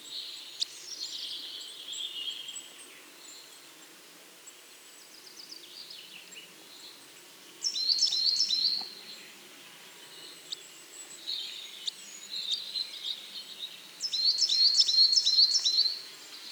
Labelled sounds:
Red Crossbill (Loxia curvirostra)